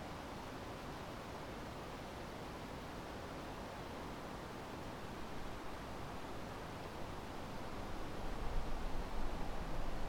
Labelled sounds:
Tawny Owl (Strix aluco)
- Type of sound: song